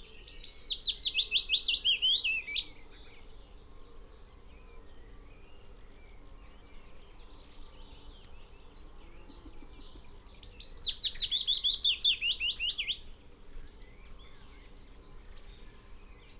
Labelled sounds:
Willow Warbler (Phylloscopus trochilus)
- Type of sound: song